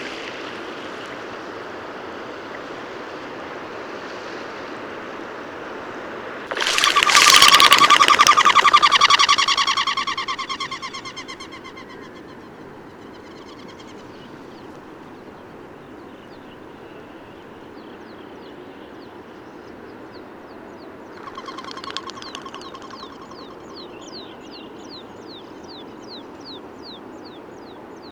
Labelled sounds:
Barrow's Goldeneye (Bucephala islandica)
- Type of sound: alarmcall and wingbeats